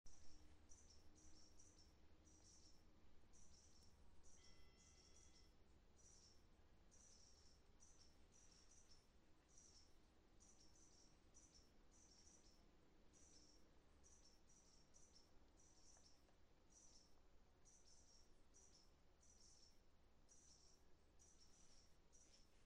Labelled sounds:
Lesser Violetear (Colibri cyanotus)
- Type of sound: call, song
- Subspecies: crissalis
- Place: Corani Aqueduct Road, Cochabamba, Bolivia
- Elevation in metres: 2600
- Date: 2016-09-13 08:30